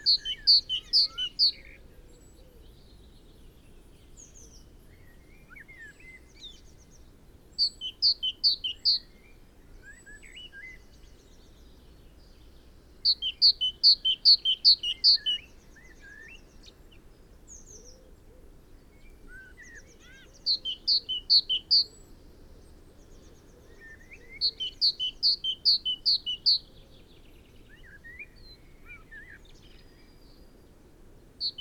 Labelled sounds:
Great Tit (Parus major)